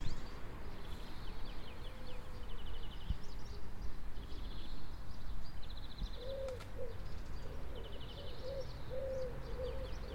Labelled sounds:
European Greenfinch (Chloris chloris)
- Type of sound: song
- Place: Tarragonès (near Cambrils), Tarragona, Catalunya, Spain
- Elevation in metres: 30
- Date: 2020-05-17 09:00